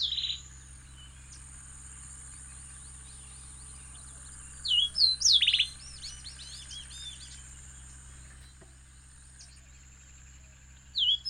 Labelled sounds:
Happy Wren (Pheugopedius felix)
- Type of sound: song